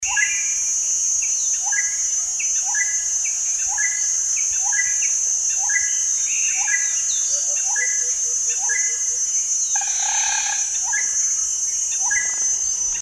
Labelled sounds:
Black-winged Oriole (Oriolus nigripennis)
- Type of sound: call
- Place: Mankon Sacred Forest, Mankon, Cameroon
- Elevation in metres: 1250
- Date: 2012-04-03